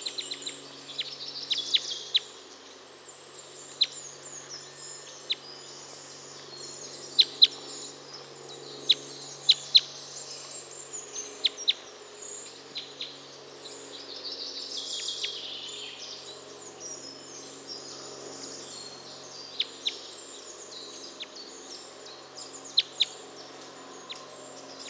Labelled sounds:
Red Crossbill (Loxia curvirostra)